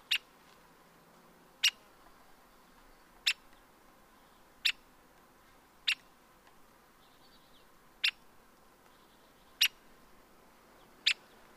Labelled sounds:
White-winged Woodpecker (Dendrocopos leucopterus)
- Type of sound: call